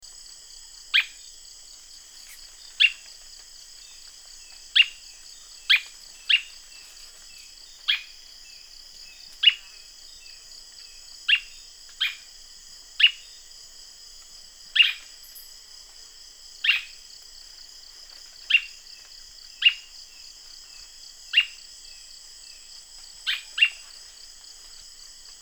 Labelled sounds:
Black-headed Antbird (Percnostola rufifrons)
- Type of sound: call
- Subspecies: minor
- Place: Mitu, Vaupes, Colombia
- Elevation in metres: 190
- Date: 2011-06-08 10:40
- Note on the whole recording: calls from one of a pair in response to playback. I am unsure which of the pair is giving these calls